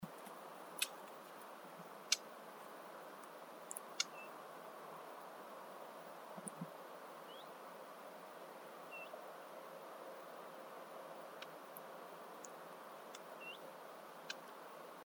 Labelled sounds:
Blyth's Reed Warbler (Acrocephalus dumetorum)
- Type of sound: call
- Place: Borlänge, Borlänge Municipality, Dalarnas län, Sweden
- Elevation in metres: 130
- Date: 2021-08-05 18:45